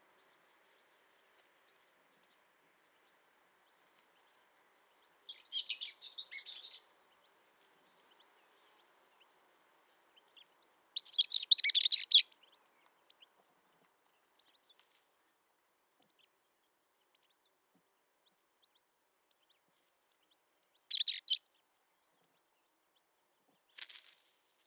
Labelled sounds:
Moltoni's Warbler (Curruca subalpina)
- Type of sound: song